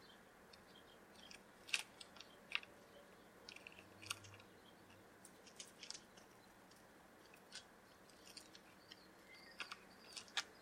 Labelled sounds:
Hooded Crow (Corvus cornix)